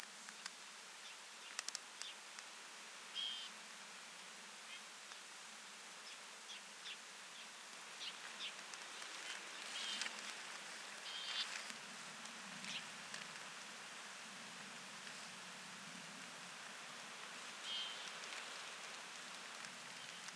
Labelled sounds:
Trumpeter Finch (Bucanetes githagineus)
- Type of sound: call, flight call, nocturnal flight call
- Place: Wadi Rum Village, Quairah District, Aqaba Governorate, Jordan
- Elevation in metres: 1100
- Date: 2023-03-30 22:00